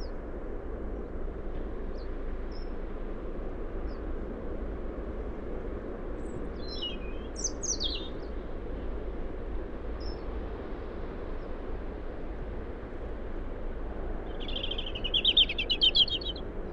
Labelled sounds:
European Robin (Erithacus rubecula)